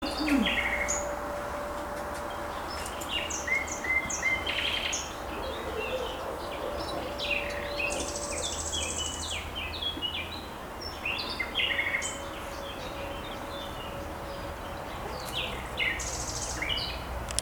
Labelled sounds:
Common Nightingale (Luscinia megarhynchos)
- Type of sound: song
- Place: Petriano, Provincia di Pesaro e Urbino, Marche, Italy
- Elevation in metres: 190
- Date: 2016-04-16 19:00
- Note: in a grove of oaks and locust trees, near cultivated fields